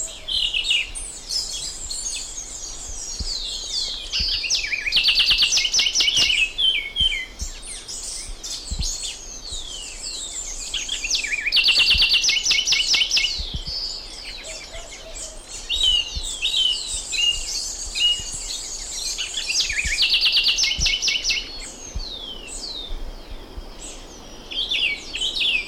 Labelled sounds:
House Wren (Troglodytes aedon)